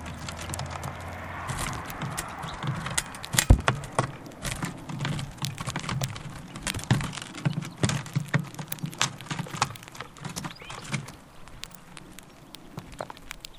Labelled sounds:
European Goldfinch (Carduelis carduelis)